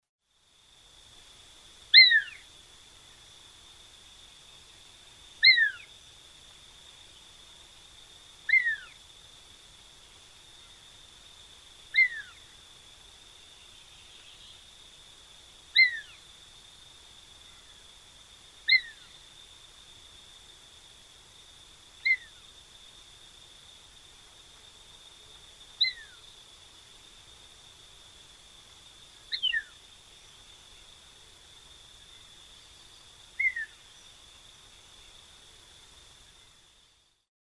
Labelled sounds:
Crane Hawk (Geranospiza caerulescens)
- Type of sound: call
- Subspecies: flexipes
- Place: Serrania de Acambuco (entrada por Mosconi). Tartagal, Salta, Argentina
- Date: 2005-03-23